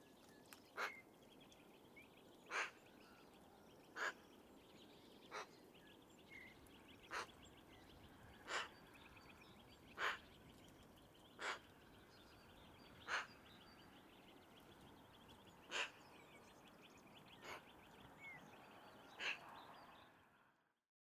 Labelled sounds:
Eurasian Magpie (Pica pica)